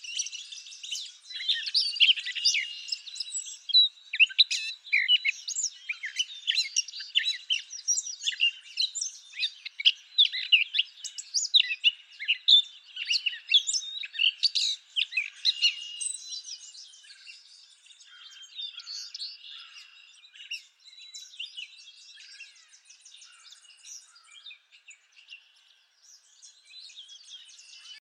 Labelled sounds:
Grey Catbird (Dumetella carolinensis)